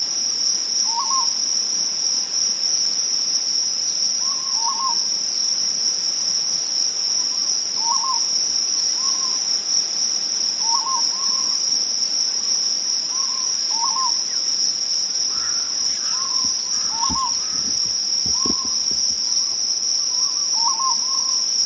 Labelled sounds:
Barred Dove (Geopelia maugeus)
- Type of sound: contact notes, oooloo
- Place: Parlamento, Lautem, East Timor
- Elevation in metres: 5
- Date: 2006-03-26 18:20
- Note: In coastal savanna